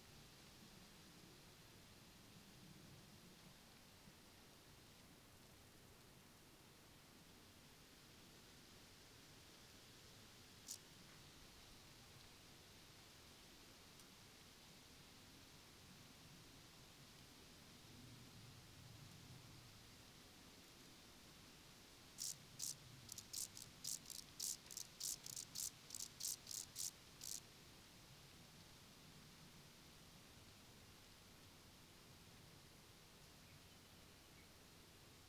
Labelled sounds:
Field Grasshopper (Chorthippus brunneus)